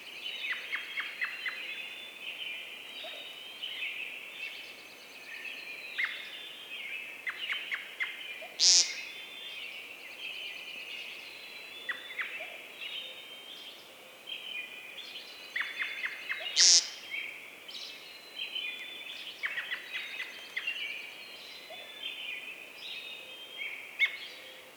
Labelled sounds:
American Woodcock (Scolopax minor)